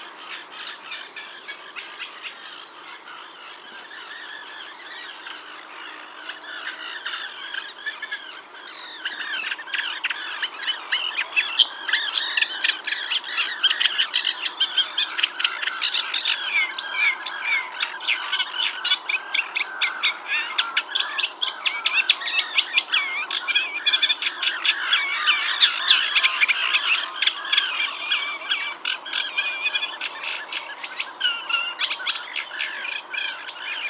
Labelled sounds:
Eurasian Reed Warbler (Acrocephalus scirpaceus)
- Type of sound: song